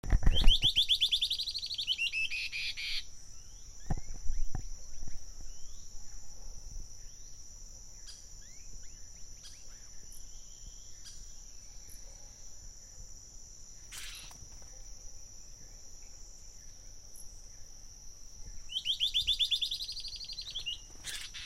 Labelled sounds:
Bicolored Antbird (Gymnopithys bicolor)
- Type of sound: song
- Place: San Francisco, Antioquia (Reserva Río Claro), Colombia
- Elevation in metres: 320
- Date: 2019-01-30 10:00